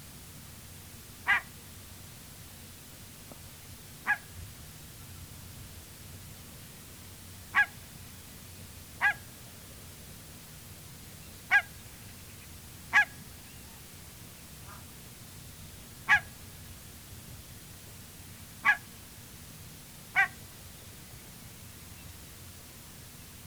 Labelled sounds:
Barnacle Goose (Branta leucopsis)
- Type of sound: call